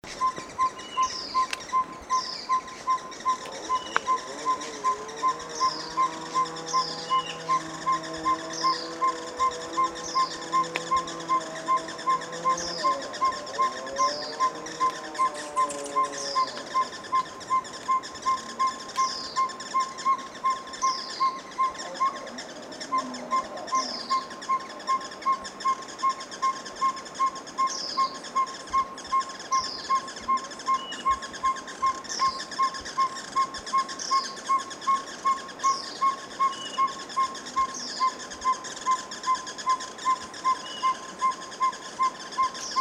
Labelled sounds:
Costa Rican Pygmy Owl (Glaucidium costaricanum)
- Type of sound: song
- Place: Copey District, Dota, San José, Costa Rica
- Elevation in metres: 2600
- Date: 2019-07-24 08:30